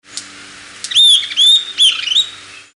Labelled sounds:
Southern Antpipit (Corythopis delalandi)
- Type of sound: song
- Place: Iguazu National Park, Misiones, Argentina
- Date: 1999-11-01